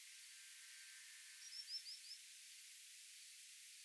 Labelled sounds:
Common Sandpiper (Actitis hypoleucos)
- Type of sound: nocturnal flight call
- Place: Kerlouan, France
- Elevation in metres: 10
- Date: 2023-05-18 02:00